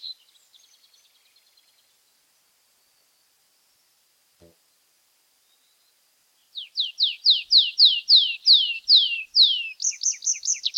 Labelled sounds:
Semicollared Flycatcher (Ficedula semitorquata)
- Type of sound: song